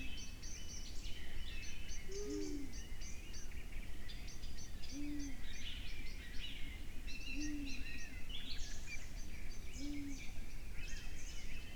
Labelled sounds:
Long-eared Owl (Asio otus)
- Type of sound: song